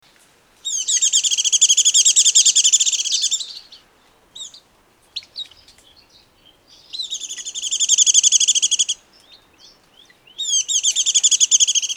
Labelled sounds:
Small Lifou White-eye (Zosterops minutus)
- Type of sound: call
- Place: We antenna road, Lifou, France
- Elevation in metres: 70
- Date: 2015-12-21 16:40
- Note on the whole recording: natural vocalization; calls from part of the same flock as in XC311763